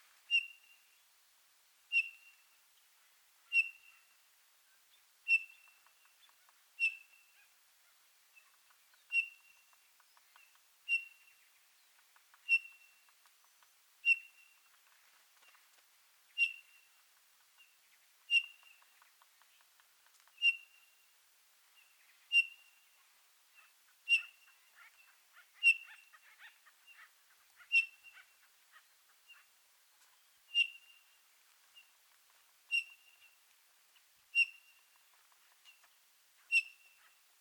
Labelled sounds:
Townsend's Solitaire (Myadestes townsendi)